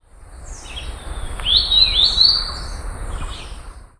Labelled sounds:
Grey-headed Canary-flycatcher (Culicicapa ceylonensis)
- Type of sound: song
- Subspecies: antioxantha
- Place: Gunung Halimun-Salak National Park, West Java, Indonesia
- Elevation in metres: 1100
- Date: 2014-06-17 06:30